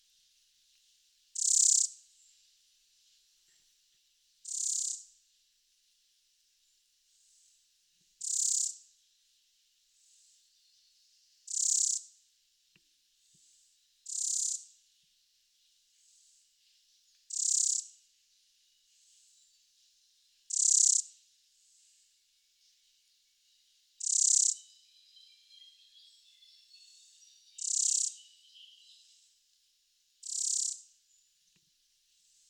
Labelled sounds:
Crescent-chested Warbler (Oreothlypis superciliosa)
- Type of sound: song
- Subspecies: sodalis
- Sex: male
- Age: adult, uncertain
- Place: Concordia Municipality, Sinaloa, Mexico
- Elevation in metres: 2000
- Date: 2020-07-10 10:00